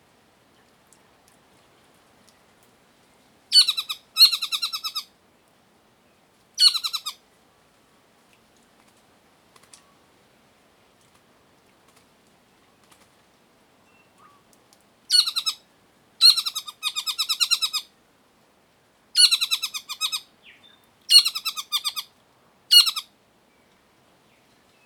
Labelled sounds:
North Island Saddleback (Philesturnus rufusater)
- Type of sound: call